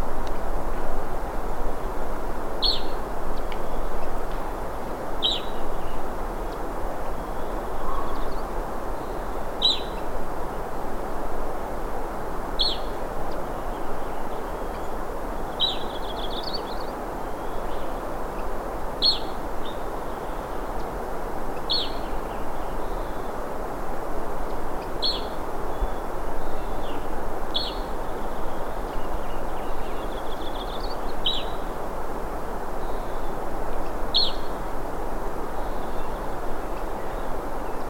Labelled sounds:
Evening Grosbeak (Hesperiphona vespertina)
- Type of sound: call